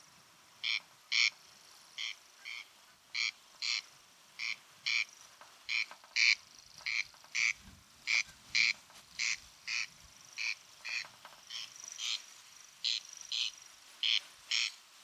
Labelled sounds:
Corn Crake (Crex crex)
- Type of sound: song
- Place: Ooltgensplaat, Goeree-Overflakkee, Zuid-Holland, Netherlands
- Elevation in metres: 0
- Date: 2020-06-25 01:15